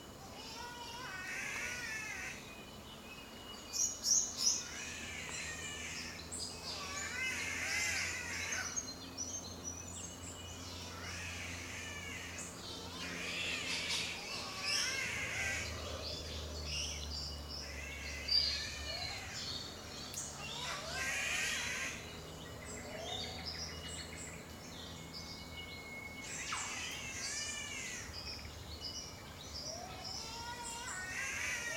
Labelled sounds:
Green Catbird (Ailuroedus crassirostris)
- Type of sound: call
- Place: Jollys Lookout, Moreton Bay Region, Queensland, Australia
- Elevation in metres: 380
- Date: 2021-03-10 08:30